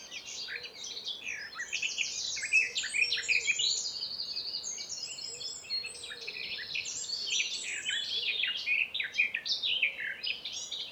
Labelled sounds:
Garden Warbler (Sylvia borin)
- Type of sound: song